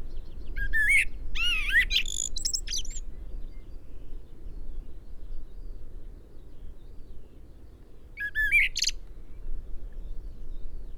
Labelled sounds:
Common Blackbird (Turdus merula)
- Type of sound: song